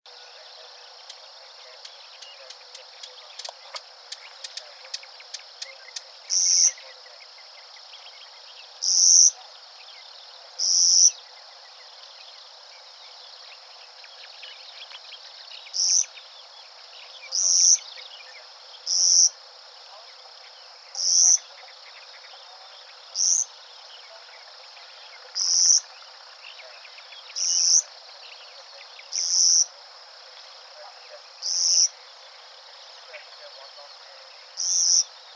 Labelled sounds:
Baikal Bush Warbler (Locustella davidi)
- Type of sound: song
- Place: Inle Lake, Myanmar
- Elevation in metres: 900
- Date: 2018-04-09 07:30